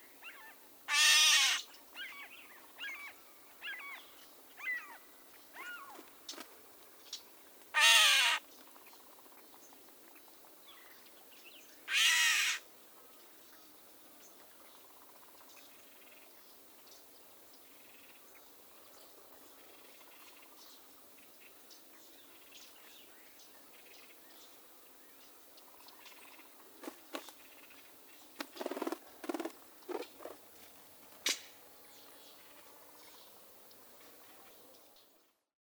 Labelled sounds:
Grey Catbird (Dumetella carolinensis)
- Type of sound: call